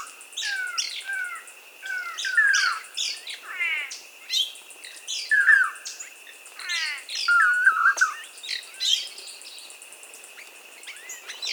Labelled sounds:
Lance-tailed Manakin (Chiroxiphia lanceolata)